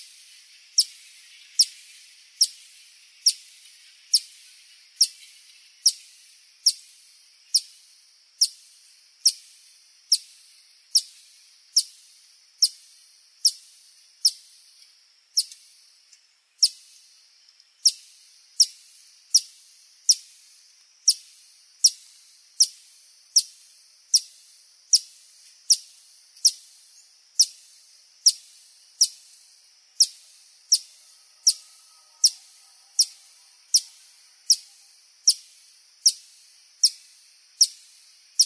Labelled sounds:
Rivoli's Hummingbird (Eugenes fulgens)